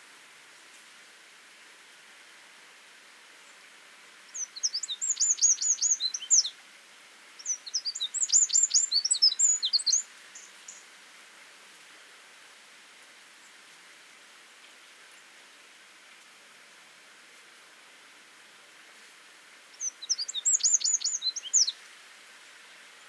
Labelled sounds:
Eurasian Wren (Troglodytes troglodytes)
- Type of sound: song